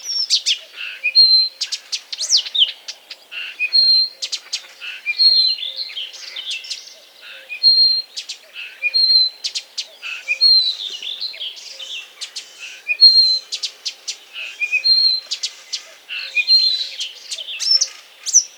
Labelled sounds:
Blyth's Reed Warbler (Acrocephalus dumetorum)
- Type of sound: song